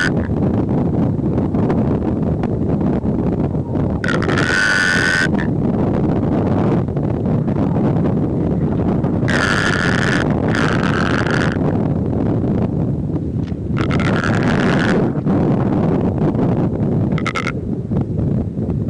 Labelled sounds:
Secretarybird (Sagittarius serpentarius)